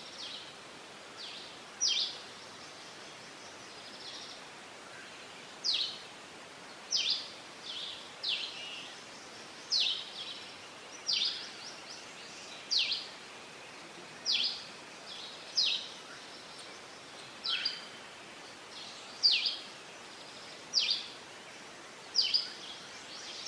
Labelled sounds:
Chivi Vireo (Vireo chivi)
- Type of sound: song